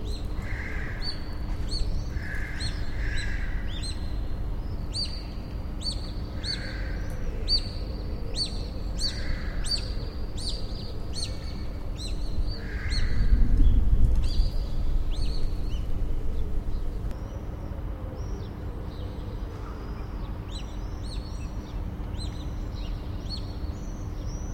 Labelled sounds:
Alpine Swift (Tachymarptis melba)
- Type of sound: flight call